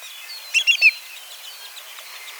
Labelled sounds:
Greater Yellowlegs (Tringa melanoleuca)
- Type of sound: call
- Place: Paredones, Ahome, Sinaloa, Mexico
- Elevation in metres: 0
- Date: 2020-06-15 08:00